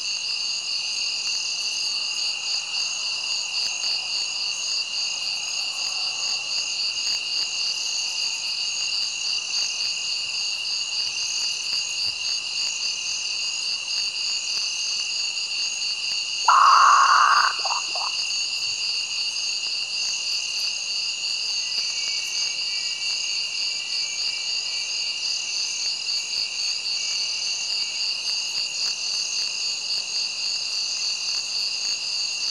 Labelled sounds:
Northern Potoo (Nyctibius jamaicensis)
- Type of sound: song